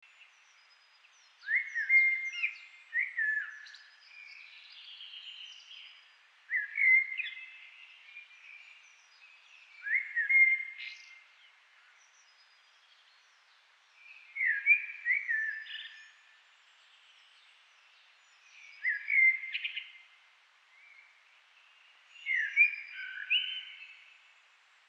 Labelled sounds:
Common Blackbird (Turdus merula)
- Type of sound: song
- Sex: male
- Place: Hagenheimer Wald, Hofstetten, near Landsberg/Lech, Oberbayern, Bayern, Germany
- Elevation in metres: 700
- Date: 2008-05-03 07:42
- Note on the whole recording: Shorter cut of XC531070. Very interesting song. This special whistle motives a Blackbird only sang one spring long. Sitting high above on the top of a big spruce its voice was far reaching, filling the air around